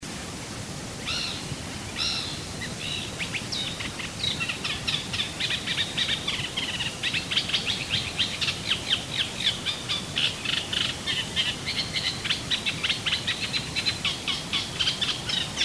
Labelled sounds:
Eurasian Reed Warbler (Acrocephalus scirpaceus)
- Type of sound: song
- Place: Gurre Sø, Denmark
- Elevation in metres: 10
- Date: 1982-05-24
- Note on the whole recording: Tape ref. 1A_235-265